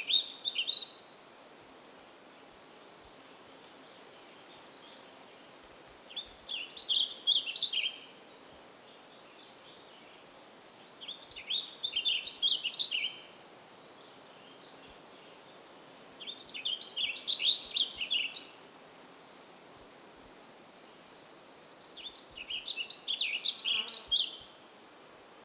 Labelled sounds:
Warbling Vireo (Vireo gilvus)
- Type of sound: song